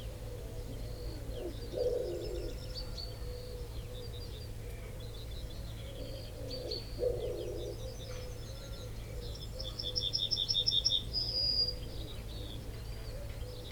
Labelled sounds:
Common Wood Pigeon (Columba palumbus)